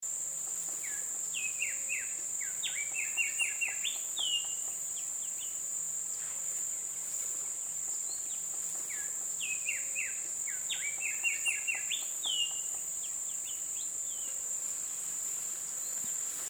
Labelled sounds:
Black-striped Sparrow (Arremonops conirostris)
- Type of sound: song
- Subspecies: conirostris
- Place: Caño Lagunilla - Morelia, Caquetá, Colombia
- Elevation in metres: 240
- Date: 2021-01-16 08:00